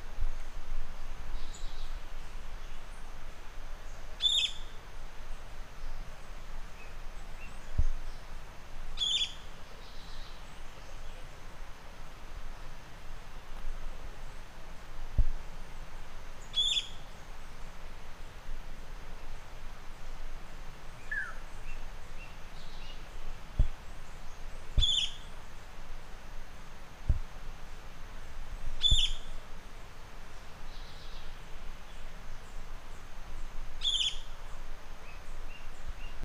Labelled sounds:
Boat-billed Flycatcher (Megarynchus pitangua)